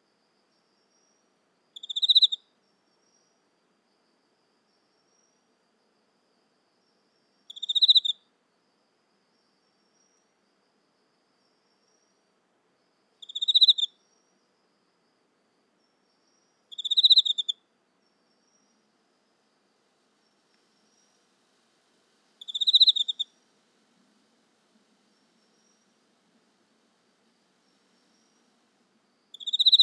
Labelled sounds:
Teleogryllus emma
- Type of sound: calling song